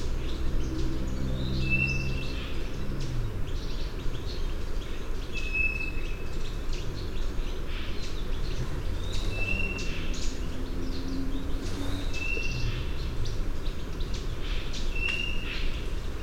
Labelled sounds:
Short-tailed Scimitar Babbler (Napothera danjoui)
- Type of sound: song